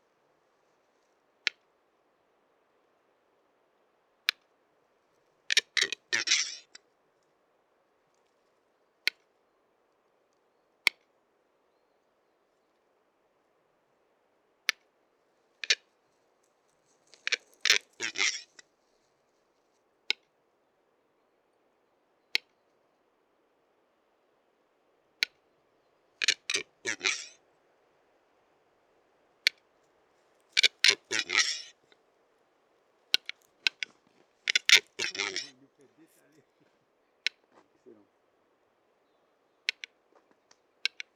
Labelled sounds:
Western Capercaillie (Tetrao urogallus)
- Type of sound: song